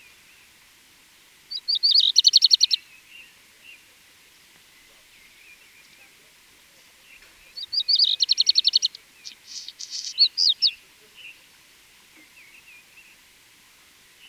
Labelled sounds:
Black Redstart (Phoenicurus ochruros)